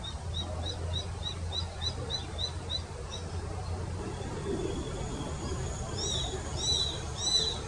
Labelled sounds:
Collared Sparrowhawk (Accipiter cirrocephalus)
- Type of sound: call
- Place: Pascoe Vale South, Moreland City, Victoria, Australia
- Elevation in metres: 20
- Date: 2020-12-23 07:45